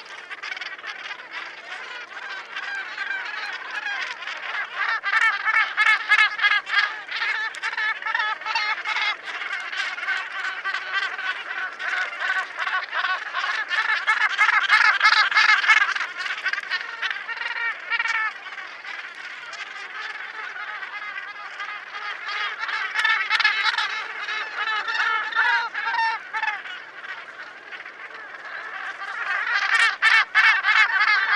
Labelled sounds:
Cape Gannet (Morus capensis)
- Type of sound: call